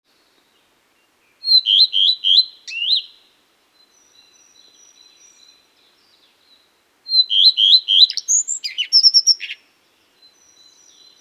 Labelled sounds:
Common Redstart (Phoenicurus phoenicurus)
- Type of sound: song
- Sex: male
- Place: Yremossen, Hjo, Västergötland, Sweden
- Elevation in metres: 220
- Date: 2013-07-26 11:27